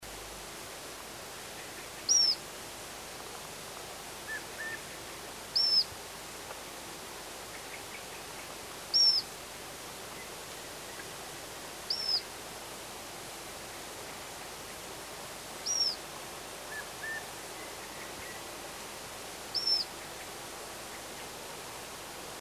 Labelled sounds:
Mouse-colored Thistletail (Asthenes griseomurina)
- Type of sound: call
- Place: Zamora-Chinchipe: páramo of Cordillera Las Lagunillas, Ecuador
- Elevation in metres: 3250
- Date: 2004-11-17 09:00